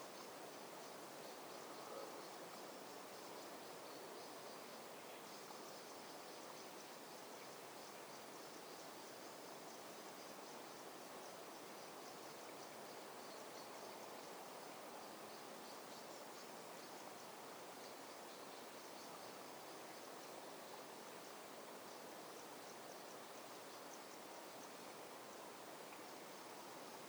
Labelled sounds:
Common Blackbird (Turdus merula)